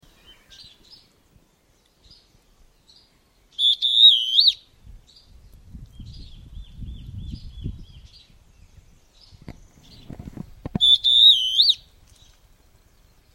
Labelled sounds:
Stripe-backed Antbird (Myrmorchilus strigilatus)
- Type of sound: song
- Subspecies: strigilatus
- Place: Boa Nova, BA - dry forest, Brazil
- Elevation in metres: 650
- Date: 2014-01-16 09:00